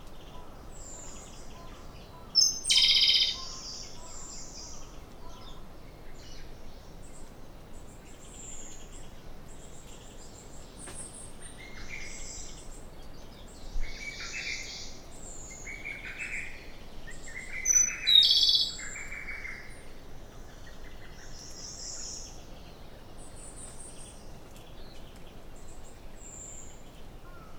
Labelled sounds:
Japanese Robin (Larvivora akahige)
- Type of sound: song